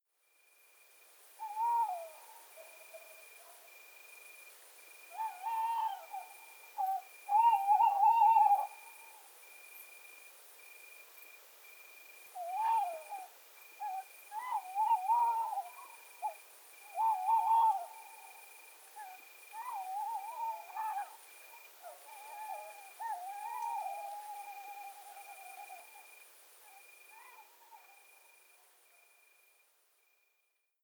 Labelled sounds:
Tawny Owl (Strix aluco)
- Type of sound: song
- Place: Lurcy-Lévis, Allier, Auvergne, France
- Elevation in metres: 240
- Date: 2017-08-07 22:54